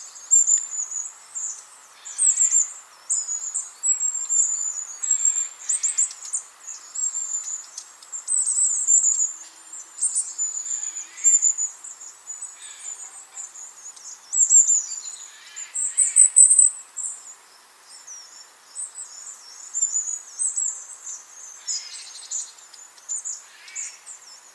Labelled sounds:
Long-tailed Tit (Aegithalos caudatus)
- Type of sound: flight call